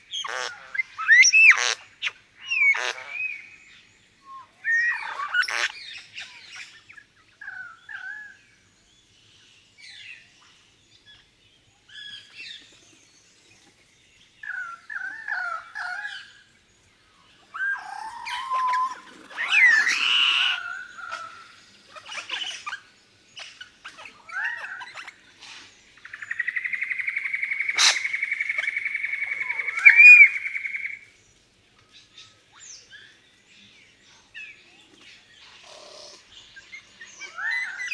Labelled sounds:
Satin Bowerbird (Ptilonorhynchus violaceus)
- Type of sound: call